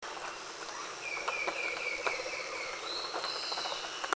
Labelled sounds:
Sooty Antbird (Percnostola fortis)
- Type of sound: song
- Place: Purus River, Boca do Acre, State of Amazonas, Brazil
- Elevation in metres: 150
- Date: 2016-05-26 16:30
- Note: FCF01718 - Fonoteca Casa da Floresta